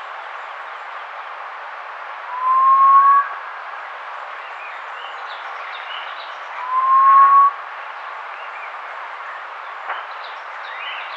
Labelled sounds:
Hill Partridge (Arborophila torqueola)
- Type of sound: song